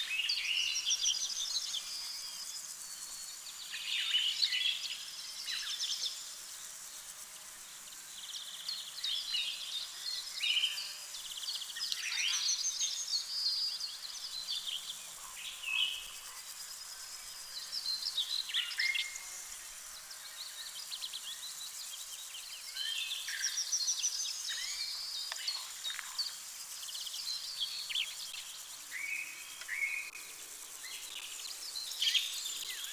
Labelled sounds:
Song Thrush (Turdus philomelos)
- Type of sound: song